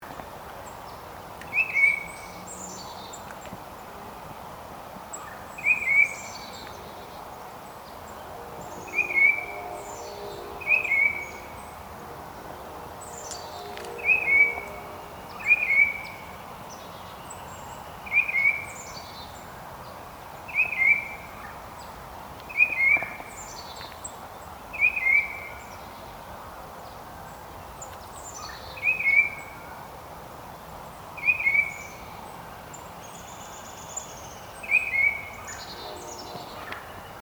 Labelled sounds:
Tufted Titmouse (Baeolophus bicolor)
- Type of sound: call
- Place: Springfield (near West Springfield), Fairfax County, Virginia, United States
- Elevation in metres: 100
- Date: 2018-03-27 08:30